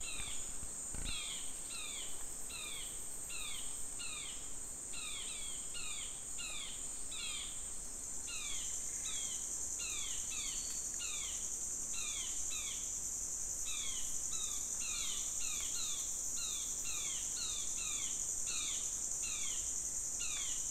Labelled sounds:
Dusky-chested Flycatcher (Myiozetetes luteiventris)
- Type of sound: call
- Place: Ocaya, Orellana, Ecuador
- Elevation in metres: 220
- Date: 2014-07-26 12:00